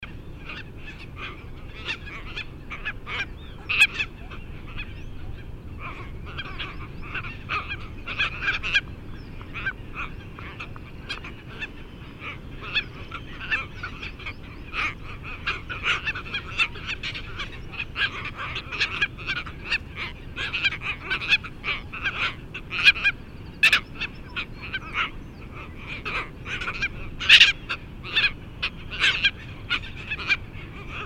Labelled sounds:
Red-tailed Tropicbird (Phaethon rubricauda)
- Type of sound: call, flight call
- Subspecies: rubricauda
- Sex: female, male
- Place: Sand Island Midway Atoll, United States
- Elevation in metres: 10
- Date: 2012-03-14 13:35
- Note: Group of birds flying and displaying ... open mics